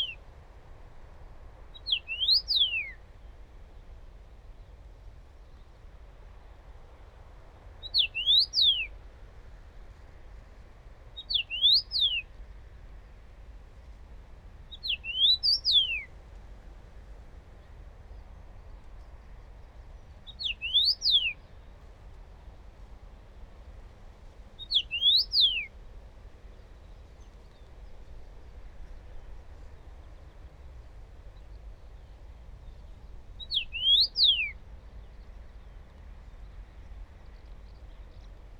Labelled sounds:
Common Rosefinch (Carpodacus erythrinus)
- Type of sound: song